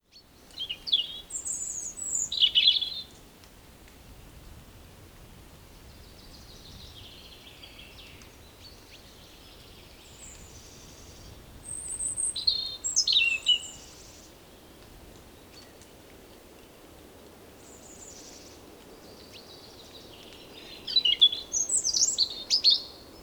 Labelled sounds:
European Robin (Erithacus rubecula)
- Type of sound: song
- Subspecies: rubecula
- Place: Roussayrolles, Tarn, Occitanie, France
- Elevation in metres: 440
- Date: 2017-03-11 13:25